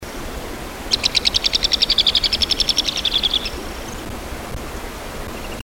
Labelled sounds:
Scale-throated Earthcreeper (Upucerthia dumetaria)
- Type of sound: song
- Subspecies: hypoleuca
- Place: La Rioja: near Tres Piedras, Serranías del Famatina, Argentina
- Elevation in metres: 3140
- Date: 2019-11-03 06:18